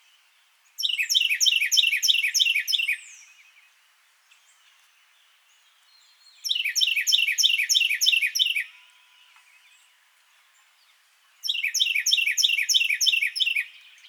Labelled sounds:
Carolina Wren (Thryothorus ludovicianus)
- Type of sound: song
- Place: Hendrix Habitat - Fairview, Williamson County, Tennessee, United States
- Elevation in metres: 260
- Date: 2020-03-27 10:30
- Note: Recorded using iPhone 11 Pro Max and Song Sleuth app and iQ7 recorder